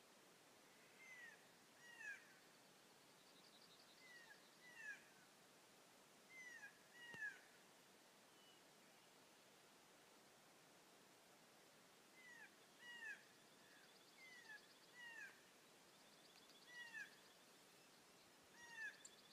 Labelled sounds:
Clark's Nutcracker (Nucifraga columbiana)
- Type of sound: call